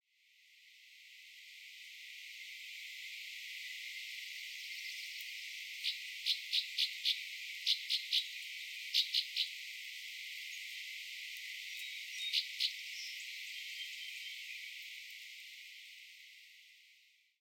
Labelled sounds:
Northern Rough-winged Swallow (Stelgidopteryx serripennis)
- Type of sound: call
- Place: Lake Massapoag, Sharon, Norfolk County, Massachusetts, United States
- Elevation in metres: 70
- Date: 2020-04-16 10:00